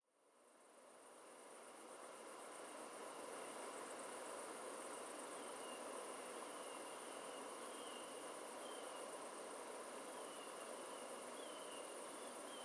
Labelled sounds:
Arctic Tern (Sterna paradisaea)
- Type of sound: nocturnal flight call
- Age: adult, juvenile
- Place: Landsort, Nynäshamn Municipality, Stockholms län, Sweden
- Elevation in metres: 10
- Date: 2023-08-23 21:30